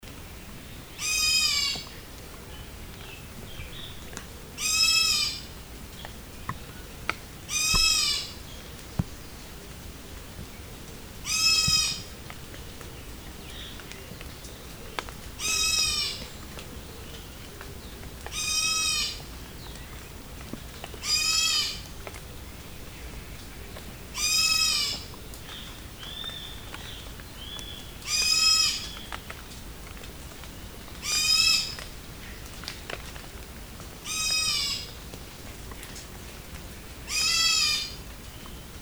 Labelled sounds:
Black Bulbul (Hypsipetes leucocephalus)
- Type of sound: call
- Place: Dongzhai Nature Reserve (disused road through forest), Henan Province, China
- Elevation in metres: 280
- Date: 2014-06-16 06:59
- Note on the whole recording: Same individual as XC183022